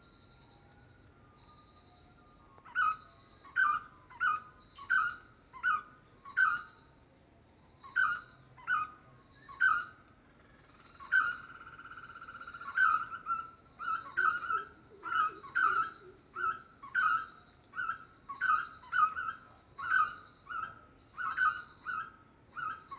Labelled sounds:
Yellow-fronted Barbet (Psilopogon flavifrons)